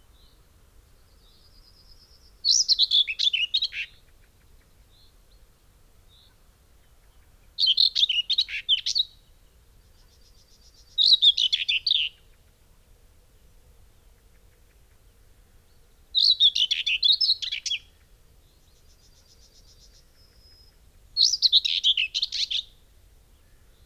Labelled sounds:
Common Whitethroat (Curruca communis)